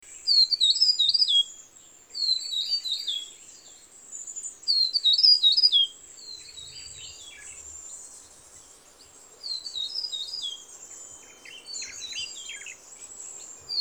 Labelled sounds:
Huet's Fulvetta (Alcippe hueti)
- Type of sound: alarm call, call, song
- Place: Yunyangshan, Chaling County, Zhuzhou, Hunan Province, China
- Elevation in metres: 170
- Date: 2014-05-06 08:00